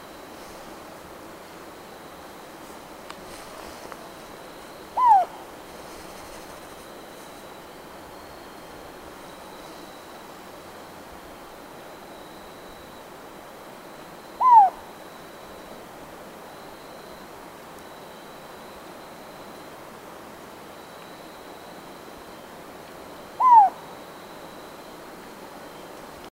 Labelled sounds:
Collared Scops Owl (Otus lettia)
- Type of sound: call